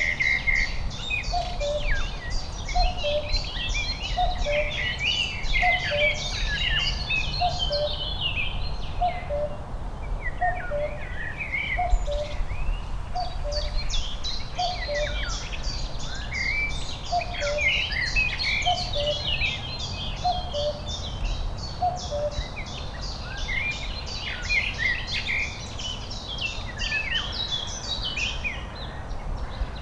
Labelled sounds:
Common Cuckoo (Cuculus canorus)
- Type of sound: song